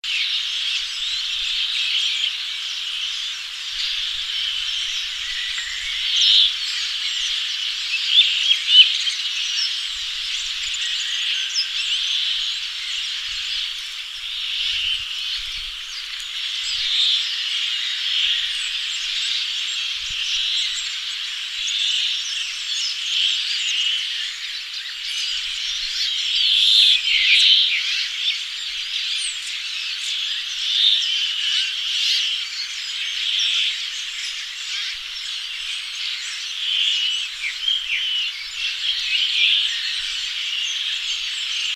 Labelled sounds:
Brambling (Fringilla montifringilla)
- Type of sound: call, song
- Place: Gmina Leszno (near Leszno), warszawski zachodni, mazowieckie, Poland
- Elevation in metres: 90
- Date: 2014-04-11 6:00